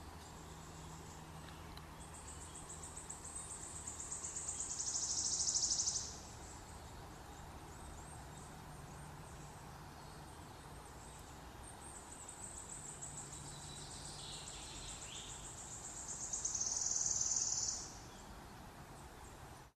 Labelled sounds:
Wood Warbler (Phylloscopus sibilatrix)